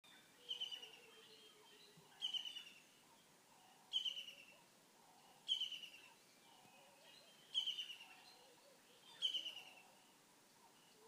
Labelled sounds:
Brown-hooded Kingfisher (Halcyon albiventris)
- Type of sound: call
- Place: Tsendze Rustic Campsite, Kruger National Park, South Africa
- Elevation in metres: 300
- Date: 2018-01-04 05:42
- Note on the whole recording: Dense broadleaf vegetation Recording unmodified